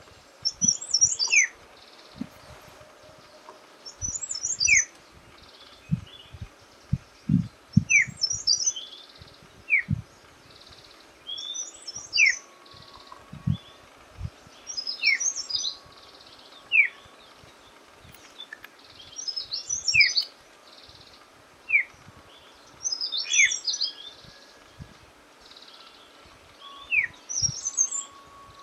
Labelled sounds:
Grey-winged Blackbird (Turdus boulboul)
- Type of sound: call
- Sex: female
- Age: adult
- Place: Thanoga, Sirmaur, Himachal Pradesh, India
- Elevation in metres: 1900
- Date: 2022-04-04 08:00
- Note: One female perched on a tree branch was calling. Habitat was mixed forest with scattered Rhododendron and Cedrus deodara trees, and considerable scrub cover and leaf litter. There was a male foraging on the ground. Video was also recorded